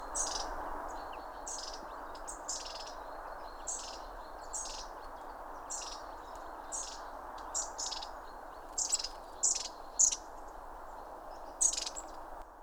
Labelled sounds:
Long-tailed Tit (Aegithalos caudatus)
- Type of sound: call
- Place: Notre-Dame-des-Landes, Loire-Atlantique, Pays de la Loire, France
- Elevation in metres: 60
- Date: 2016-11-03 08:30